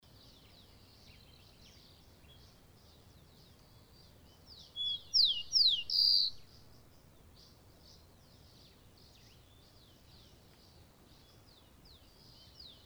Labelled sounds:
Rufous-collared Sparrow (Zonotrichia capensis)
- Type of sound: song
- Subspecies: chilensis
- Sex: male
- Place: Mahuida, La Reina, Santiago, Chile
- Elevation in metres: 850
- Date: 2012-11-13 17:00
- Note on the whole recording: Chincol